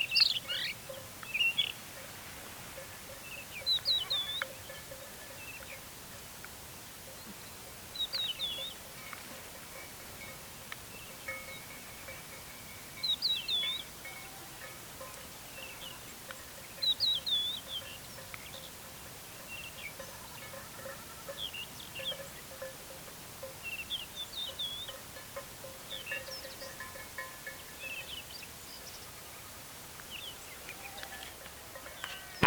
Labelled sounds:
Rufous-tailed Scrub Robin (Cercotrichas galactotes)
- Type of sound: song